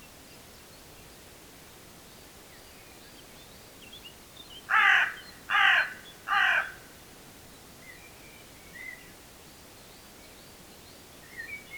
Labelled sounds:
Carrion Crow (Corvus corone)
- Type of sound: call